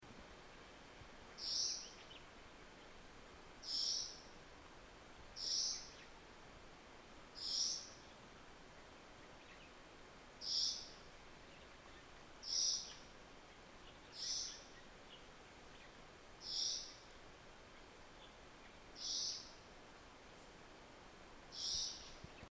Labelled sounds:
White-crowned Forktail (Enicurus leschenaulti)
- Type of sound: call
- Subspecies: indicus
- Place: Yay Aye Forest Reserve, near Kalau, Myanmar
- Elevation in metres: 1425
- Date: 2011-01-21 08:00